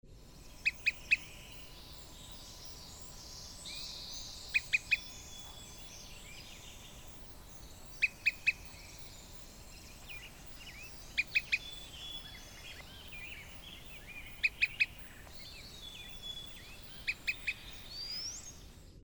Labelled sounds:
Olive-sided Flycatcher (Contopus cooperi)
- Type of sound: Call
- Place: NE Union Hill Rd, King Co., WA, United States
- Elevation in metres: 207
- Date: 2009-06-14 6:05